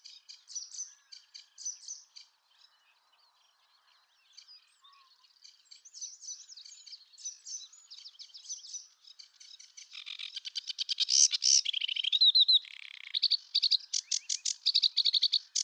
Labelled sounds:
Sedge Warbler (Acrocephalus schoenobaenus)
- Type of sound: song